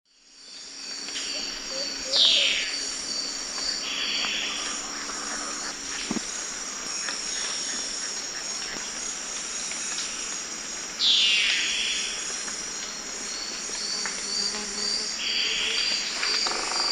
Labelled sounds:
White-crowned Manakin (Pseudopipra pipra)
- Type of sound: song
- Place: Sucumbíos: 'Sacha Lodge', n bank Río Napo, Ecuador
- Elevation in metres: 220